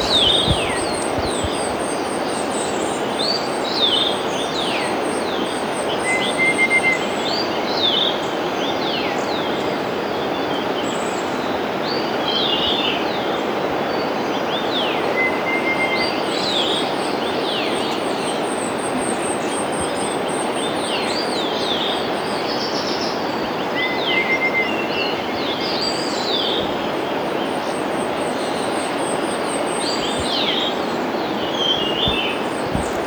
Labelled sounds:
Asian Stubtail (Urosphena squameiceps)
- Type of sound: call